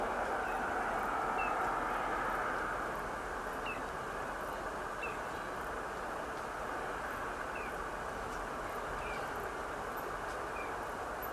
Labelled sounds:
Eurasian Dotterel (Charadrius morinellus)
- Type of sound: flight call, nocturnal flight call
- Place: Saint-Rambert-d'Albon, Drôme, Auvergne-Rhône-Alpes, France
- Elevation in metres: 160
- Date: 2022-09-10 00:20